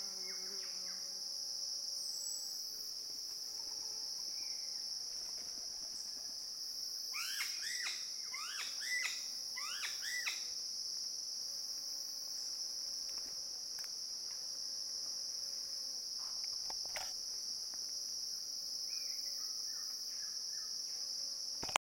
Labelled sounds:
Banggai Crow (Corvus unicolor)
- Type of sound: call